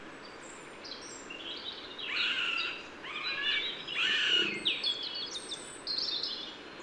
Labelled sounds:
Middle Spotted Woodpecker (Dendrocoptes medius)
- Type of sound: call
- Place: Arrondissement de Vichy (near Le Breuil), Allier, Auvergne-Rhône-Alpes, France
- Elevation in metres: 380
- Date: 2024-03-10 10:00